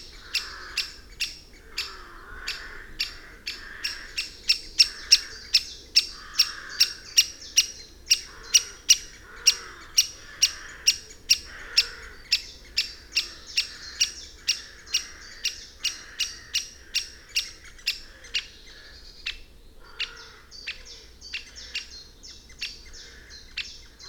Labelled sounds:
Great Spotted Woodpecker (Dendrocopos major)